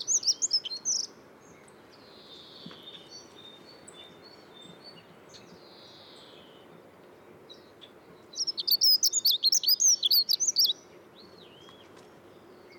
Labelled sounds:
Dunnock (Prunella modularis)
- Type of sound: song